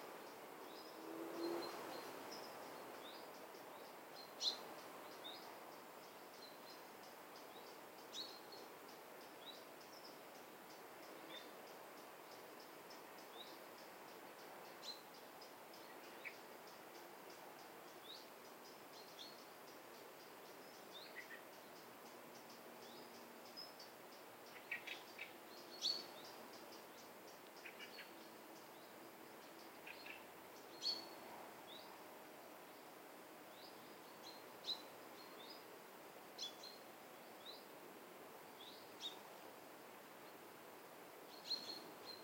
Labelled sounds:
Fieldfare (Turdus pilaris)